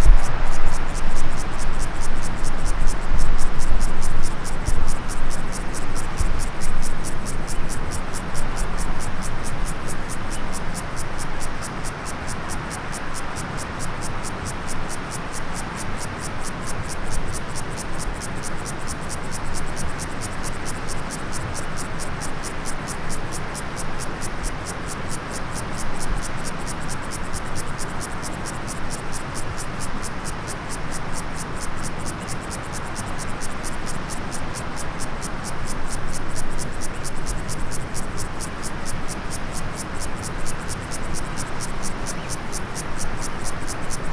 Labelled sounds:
Gomphocerus sibiricus
- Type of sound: calling song